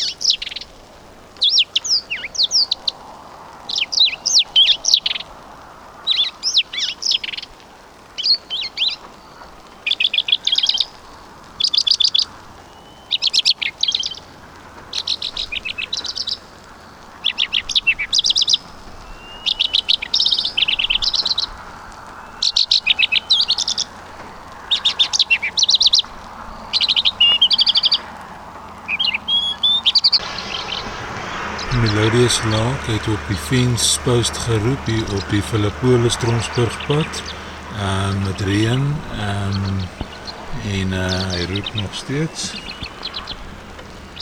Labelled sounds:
Melodious Lark (Mirafra cheniana)